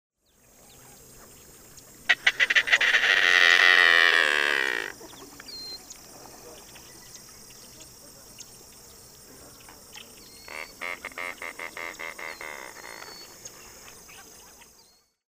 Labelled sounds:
Anhinga (Anhinga anhinga)
- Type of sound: call
- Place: Orlando Wetlands, Christmas, Orange County, Florida, United States
- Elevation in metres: 0
- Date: 2018-12-16 09:51
- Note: two, one called and then the other responded